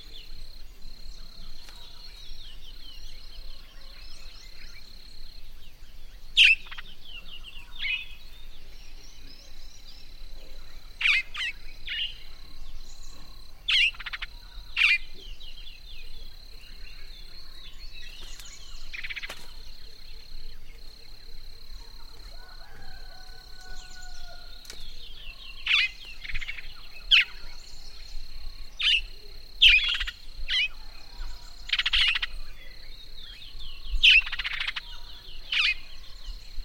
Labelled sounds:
Northern Grey-headed Sparrow (Passer griseus)
- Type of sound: song
- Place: Kahuzi-Biega National Park, Tshivanga, Congo (Democratic Republic)
- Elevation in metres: 2100
- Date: 2012-04-20